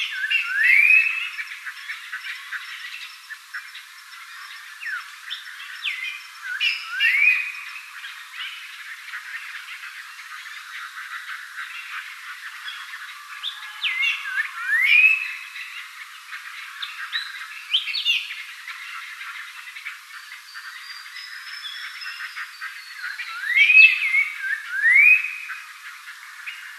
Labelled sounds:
Tanzanian Illadopsis (Illadopsis distans)
- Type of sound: song